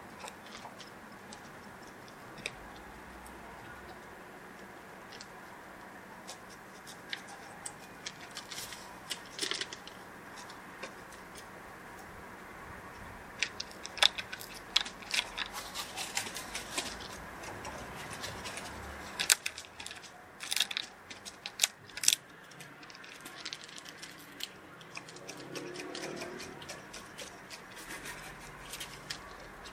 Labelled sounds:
Hooded Crow (Corvus cornix)